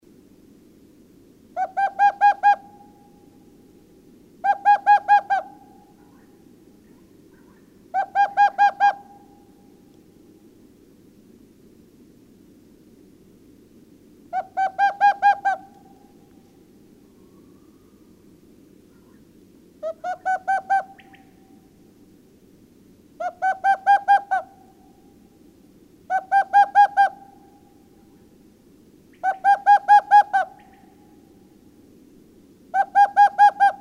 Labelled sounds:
Boreal Owl (Aegolius funereus)
- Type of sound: song
- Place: Blåbjerg Plantage, Denmark
- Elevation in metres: 50
- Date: 2013-06-06 01:50